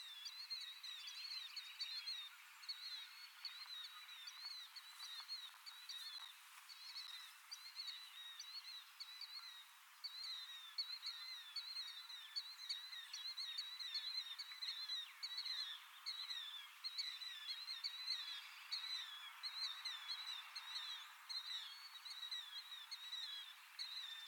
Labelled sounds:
Killdeer (Charadrius vociferus)
- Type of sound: call